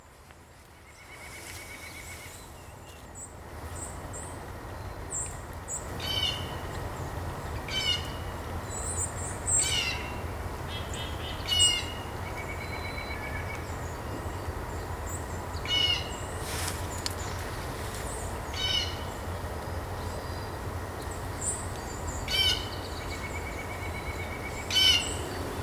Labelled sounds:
White-breasted Nuthatch (Sitta carolinensis)
- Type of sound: Fast Song, song
- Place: Hawk Rise Sanctuary (near Linden), Union County, New Jersey, United States
- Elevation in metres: 0
- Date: 2019-12-12 07:30